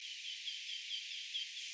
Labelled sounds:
Eurasian Wryneck (Jynx torquilla)
- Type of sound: call
- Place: Dividal, Målselv, Troms, Norway
- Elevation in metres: 420
- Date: 2016-06-19 07:30
- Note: Distant recording! The whole of the short burst displayed in the recording. Zoom H5 and telinga small parabola stereo mic in pine forest in Øvre Dividal National Park